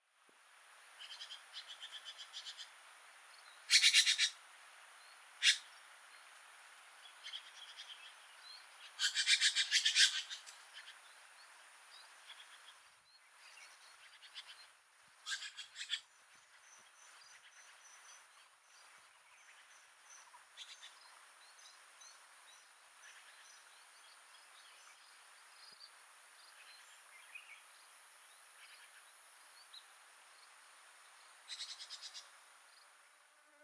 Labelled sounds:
Red-billed Blue Magpie (Urocissa erythroryncha)
- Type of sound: call
- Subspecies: magnirostris
- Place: Sleuay waterfaall, Na Khen, Houaphanh, Laos
- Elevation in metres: 1200
- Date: 2020-06-24 07:30
- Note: Calls by one or two birds after I flushed them from small trees along a stream in the valley; one bird appeared to have a yellowish rather than red bill